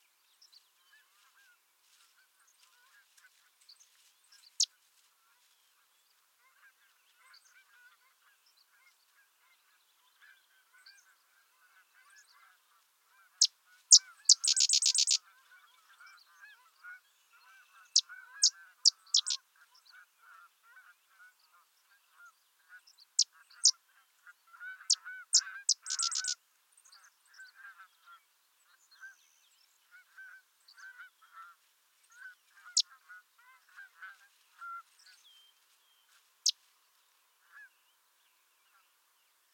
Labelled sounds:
Sedge Wren (Cistothorus stellaris)